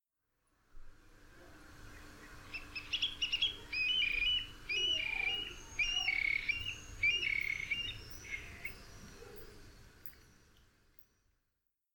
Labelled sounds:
Eurasian Stone-curlew (Burhinus oedicnemus)
- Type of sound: nocturnal flight call
- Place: L'Urgell (near Bellpuig), Lérida, Cataluña, Spain
- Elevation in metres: 300
- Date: 2020-04-23 22:49